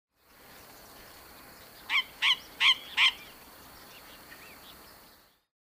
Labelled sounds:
Altamira Oriole (Icterus gularis)
- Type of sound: call
- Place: Santa Ana National Wildlife Refuge, Texas, United States
- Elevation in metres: 30
- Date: 2016-12-21 09:16